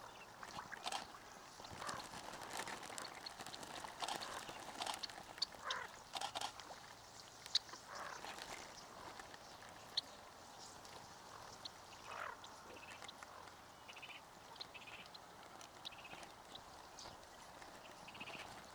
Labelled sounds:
Tufted Duck (Aythya fuligula)
- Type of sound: call